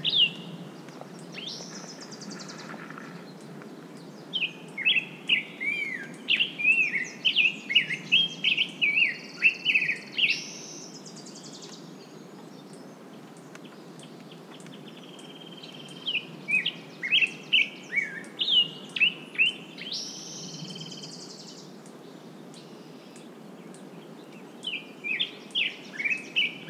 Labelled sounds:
Black-headed Grosbeak (Pheucticus melanocephalus)
- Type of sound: song